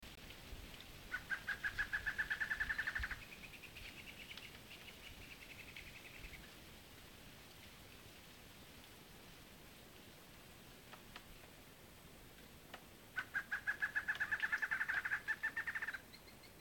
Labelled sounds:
Planalto Slaty Antshrike (Thamnophilus pelzelni)
- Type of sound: alarm call, song
- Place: Assentamentos no pé da Serra Grande-Pão de Açúcar-alagoas-Brasil, Brazil
- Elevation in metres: 320
- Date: 2012-12-03 08:30